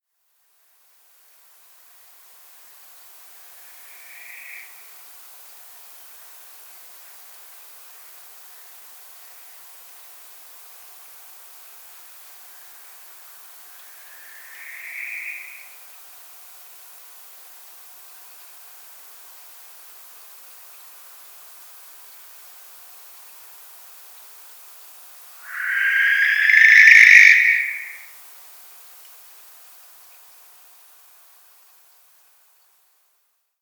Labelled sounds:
Western Barn Owl (Tyto alba)
- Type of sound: song
- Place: Arnhem, Arnhem, Gelderland, Netherlands
- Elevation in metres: 10
- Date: 2019-07-10 02:13